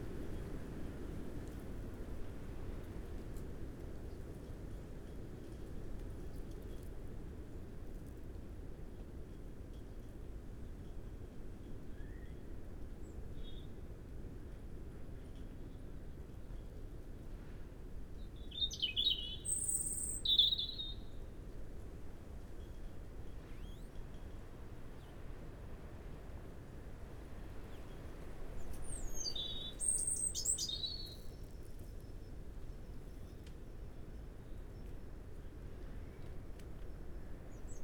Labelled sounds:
European Robin (Erithacus rubecula)
- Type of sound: song